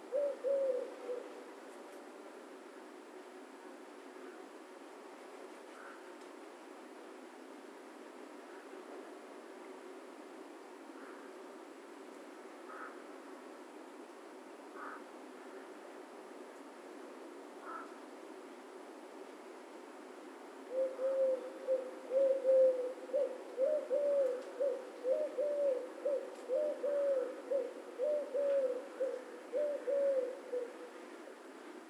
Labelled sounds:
Eurasian Collared Dove (Streptopelia decaocto)
- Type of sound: song